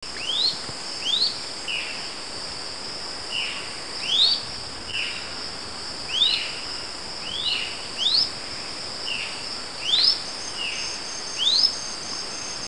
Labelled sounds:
Blue-crowned Manakin (Lepidothrix coronata)
- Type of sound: call
- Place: Rio Serjali - RC Amarakaeri (Madre de Dios), Peru
- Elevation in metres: 420
- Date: 2008-04-23 09:00